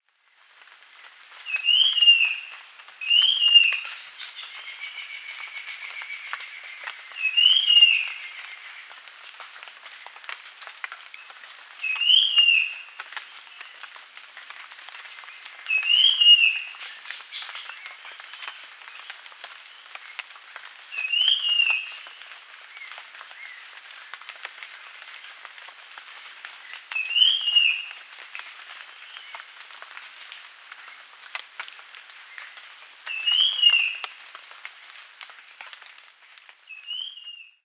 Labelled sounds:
Puff-throated Babbler (Pellorneum ruficeps)
- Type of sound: song
- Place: West end of Oktwin - Paukkhaung Road, Bago Yoma, Bago Region, Myanmar
- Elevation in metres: 240
- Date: 2020-01-09 07:01
- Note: Different individual from XC519459